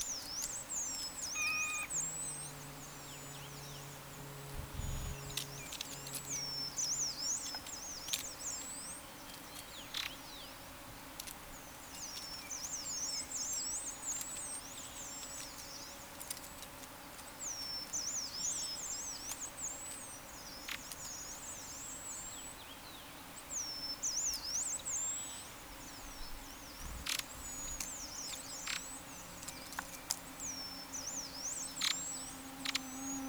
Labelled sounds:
Siberian Nuthatch (Sitta arctica)